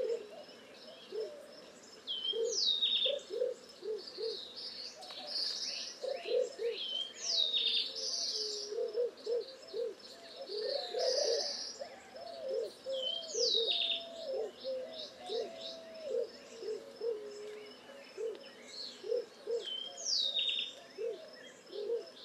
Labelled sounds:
Russet-crowned Motmot (Momotus mexicanus)